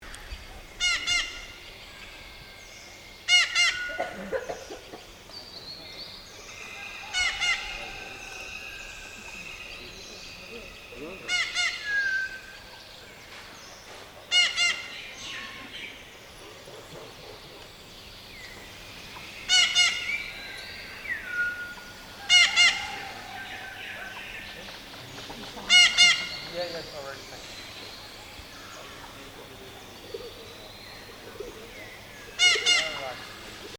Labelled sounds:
Red-breasted Parakeet (Psittacula alexandri)
- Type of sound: song
- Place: Nameri National Park, Assam, India
- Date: 2009-02-09